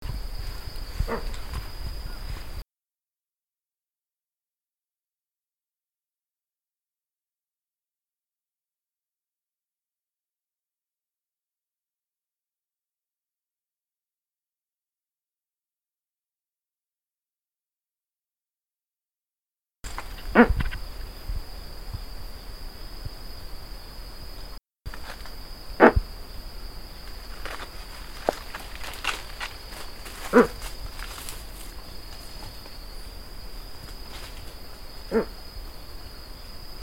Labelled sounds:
Sira Curassow (Pauxi koepckeae)
- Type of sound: Call
- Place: Cerros del Sira, Peru
- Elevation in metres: 1650
- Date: 2010-08-07 16:40
- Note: Alarm(?) calls as bird repeatedly flushed walking up trail